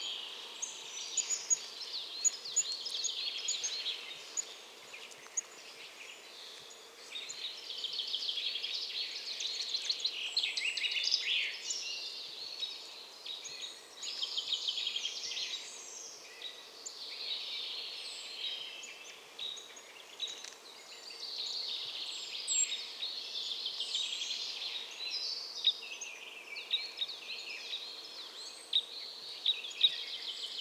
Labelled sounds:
Coal Tit (Periparus ater)
- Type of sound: call, flight call
- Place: Grande-Rivière Château, Jura, Bourgogne-Franche-Comté, France
- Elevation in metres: 1100
- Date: 2021-03-31 07:30